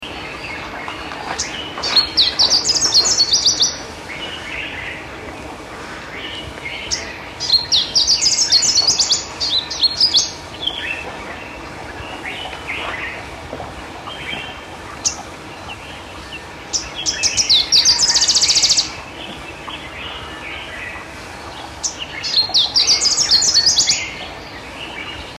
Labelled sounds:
White-bellied Sunbird (Cinnyris talatala)
- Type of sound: song
- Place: Punda Maria Camp, Kruger National Park, Limpopo, South Africa
- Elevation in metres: 475
- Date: 2003-10-14